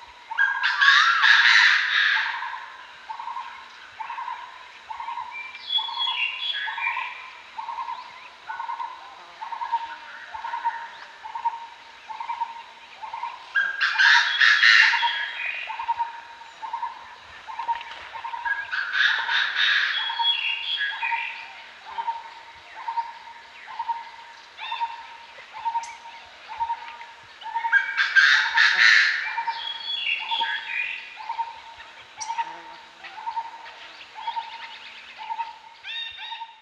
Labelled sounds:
Chinese Francolin (Francolinus pintadeanus)
- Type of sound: song